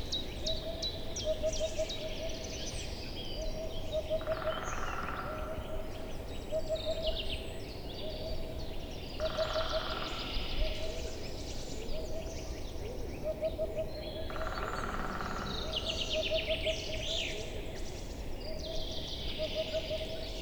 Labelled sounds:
Eurasian Hoopoe (Upupa epops)